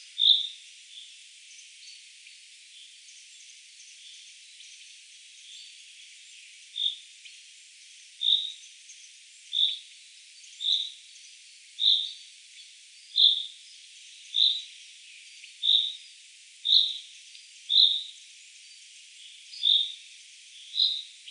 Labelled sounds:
Common Chaffinch (Fringilla coelebs)